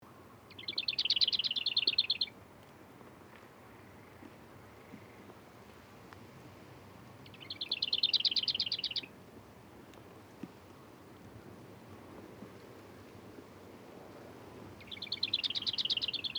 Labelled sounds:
Lesser Whitethroat (Curruca curruca)
- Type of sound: song
- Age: adult
- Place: Schoorl, Bergen, Noord-Holland, Netherlands
- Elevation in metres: 10
- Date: 2021-06-01 11:00
- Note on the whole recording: duinen, laag struikgewas, zonnig, 25 graden C, westenwind 3